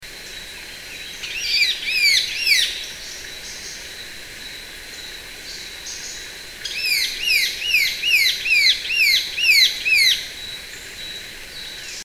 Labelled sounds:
White-collared Foliage-gleaner (Anabazenops fuscus)
- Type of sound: call
- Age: adult
- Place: RPPN Serra Bonita, Camacan-BA, Bahia, Brazil
- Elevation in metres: 800
- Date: 2020-08-02 08:00